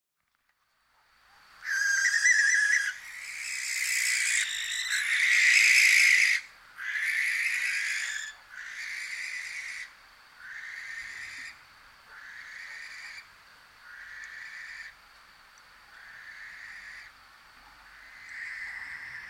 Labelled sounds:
Western Barn Owl (Tyto alba)
- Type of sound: call
- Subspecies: schmitzi
- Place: Madeira, Portugal
- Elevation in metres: 420
- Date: 2018-06-07 23:00